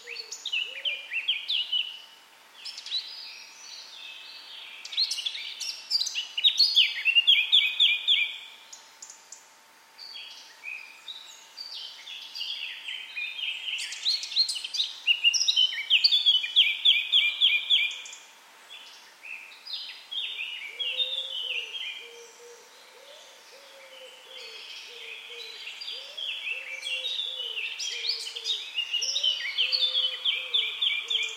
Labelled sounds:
Eurasian Blackcap (Sylvia atricapilla)